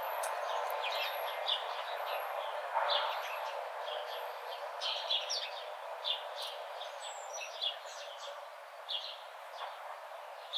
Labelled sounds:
House Sparrow (Passer domesticus)